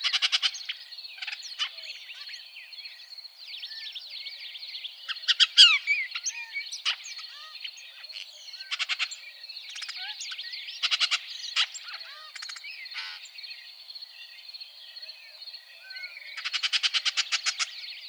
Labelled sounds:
Bullock's Oriole (Icterus bullockii)